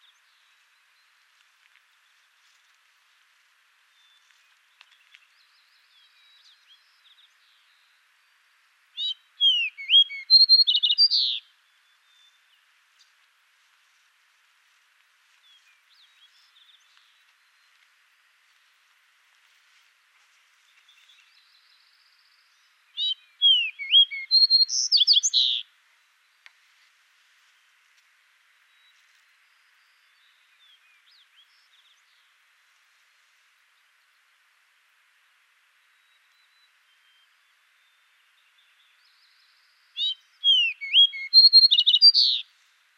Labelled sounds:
Slate-colored Fox Sparrow (Passerella schistacea)
- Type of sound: song